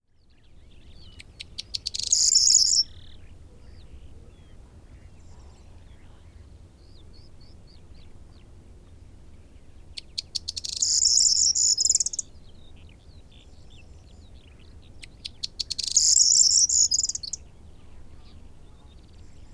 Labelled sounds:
Corn Bunting (Emberiza calandra)
- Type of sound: song
- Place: Valencia de Don Juan (near Fuentes de los Oteros), León, Castilla y León, Spain
- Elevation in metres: 800
- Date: 2024-02-20 10:43